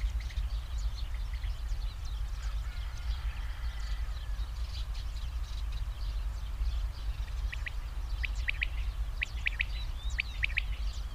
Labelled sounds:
Common Quail (Coturnix coturnix)
- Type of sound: song